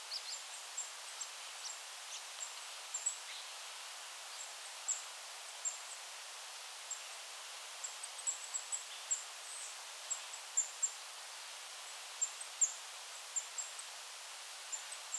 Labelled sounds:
Goldcrest (Regulus regulus)